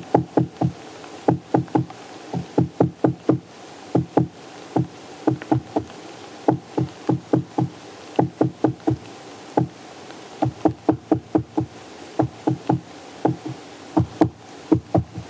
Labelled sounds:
Black Woodpecker (Dryocopus martius)
- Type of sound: drumming